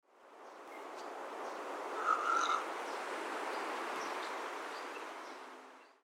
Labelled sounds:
Pacific Reef Heron (Egretta sacra)
- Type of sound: flight call
- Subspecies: sacra
- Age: adult
- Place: Mataking Island, Sabah, Malaysia
- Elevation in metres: 10
- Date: 2023-09-22 12:30
- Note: 2 individuals dark morph flight chasing each other